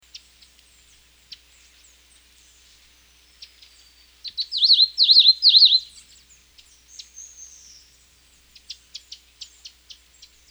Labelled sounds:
Rufous-crowned Greenlet (Hylophilus poicilotis)
- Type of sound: song
- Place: Parque Municipal Montanhas de Teresópolis, Rio de Janeiro, Brazil
- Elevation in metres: 900
- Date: 2019-03-31 09:16